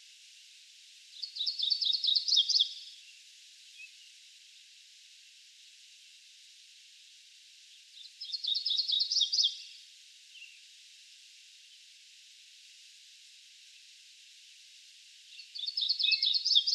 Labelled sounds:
MacGillivray's Warbler (Geothlypis tolmiei)
- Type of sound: song